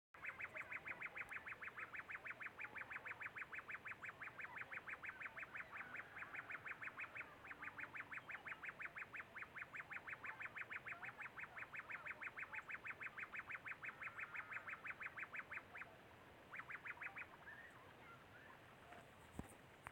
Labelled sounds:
Slender-tailed Nightjar (Caprimulgus clarus)
- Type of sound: song
- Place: Mandegee farm, oloitoktok, Kenya
- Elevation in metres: 1500
- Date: 2020-07-17 18:44